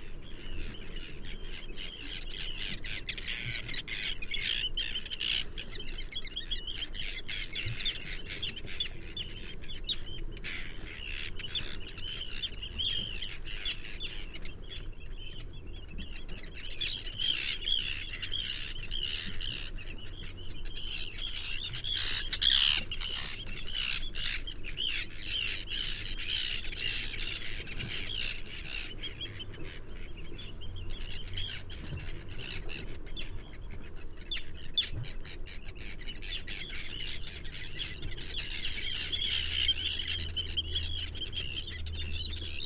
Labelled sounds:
Arctic Tern (Sterna paradisaea)
- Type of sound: call